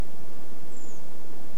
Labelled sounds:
Redwing (Turdus iliacus)
- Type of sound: nocturnal flight call
- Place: Beaumont-lès-Valence, Drôme, Auvergne-Rhône-Alpes, France
- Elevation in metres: 150
- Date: 2020-04-04 02:42